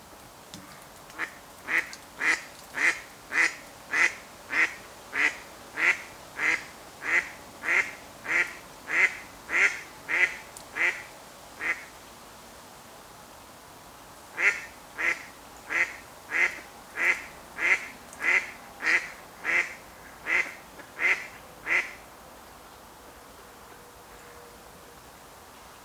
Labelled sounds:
Mallard (Anas platyrhynchos)
- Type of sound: call
- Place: Aichtal, Stuttgart, Baden-Württemberg, Germany
- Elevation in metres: 380
- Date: 2023-11-02 06:30